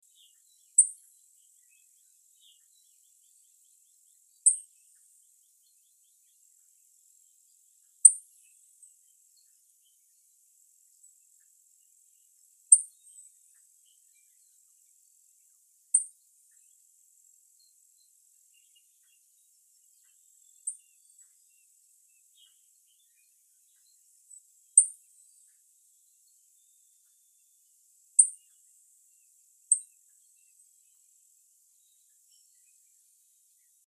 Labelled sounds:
Tristram's Bunting (Emberiza tristrami)
- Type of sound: call
- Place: Cuc Phuong National Park, Vietnam
- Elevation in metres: 500
- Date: 2010-03-18